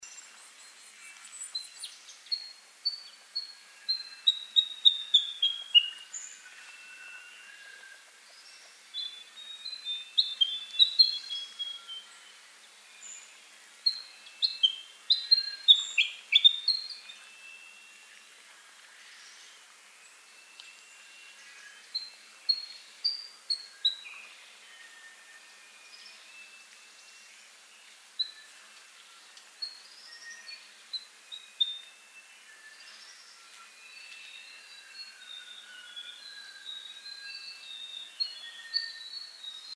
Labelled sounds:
Olive Sunbird (Cyanomitra olivacea)
- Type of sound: song
- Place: Budongo Forest, Uganda
- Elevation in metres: 1100
- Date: 2015-03-13 08:02